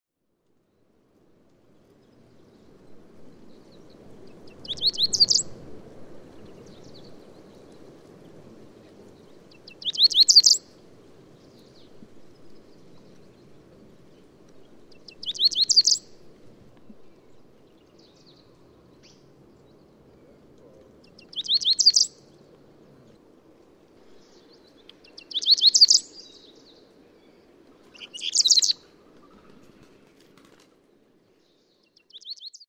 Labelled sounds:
Cinnamon-breasted Bunting (Emberiza tahapisi)
- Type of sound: song
- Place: Wadi Darbat, Dhofar, Oman
- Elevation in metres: 280
- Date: 2014-01-04 09:51
- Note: Individual singing in mid strata of riverine forest. Warm and sunny weather with light winds. Recording Equipment: Telinga Pro 7 Stereo Dat Mic, Sounddevices 702